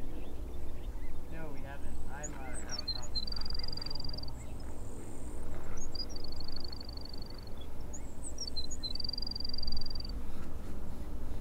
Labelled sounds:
Baird's Sparrow (Centronyx bairdii)
- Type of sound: song